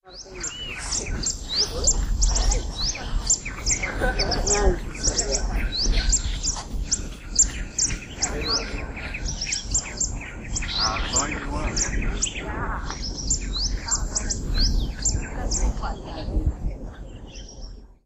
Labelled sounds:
Van Hasselt's Sunbird (Leptocoma brasiliana)
- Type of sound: song
- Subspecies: brasiliana
- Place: Singapore
- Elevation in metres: 30
- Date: 2013-06-30 10:00